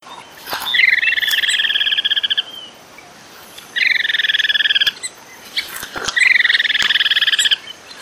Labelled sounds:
Rusty-backed Antwren (Formicivora rufa)
- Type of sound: song
- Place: Setor Samambaia, mata seca, perto da UFG-Agronomia, Goiânia-Goiás, Brazil
- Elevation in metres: 750
- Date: 2019-09-16 17:47